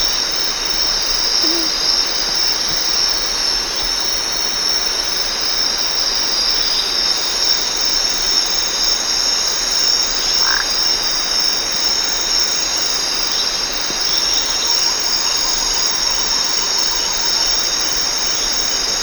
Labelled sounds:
Rufescent Screech Owl (Megascops ingens)